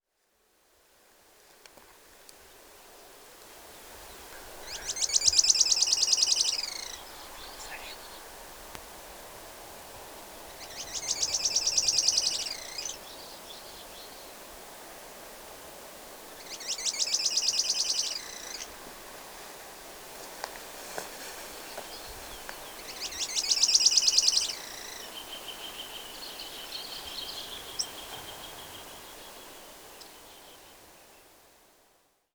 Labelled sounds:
Sharp-billed Canastero (Asthenes pyrrholeuca)
- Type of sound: song
- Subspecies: sordida
- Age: adult
- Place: Camino a Valle Nevado - Plaza de los Pumas, Chile
- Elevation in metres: 2400
- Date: 2023-11-13 09:55
- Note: ZOOM0001_Tr1 - Canastero de cola larga - Song.wav